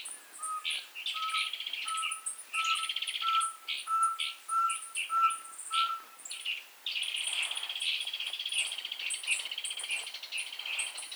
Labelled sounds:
Yungas Pygmy Owl (Glaucidium bolivianum)
- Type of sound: song